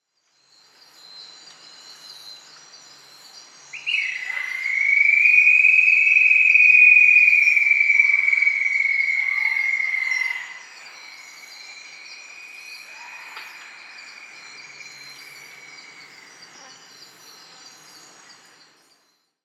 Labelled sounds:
Yellow-billed Kingfisher (Syma torotoro)
- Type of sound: song
- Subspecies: flavirostris
- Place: Cook's Hut Camping Area, Iron Range National Park, Queensland, Australia
- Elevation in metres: 40
- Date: 2018-08-29 07:00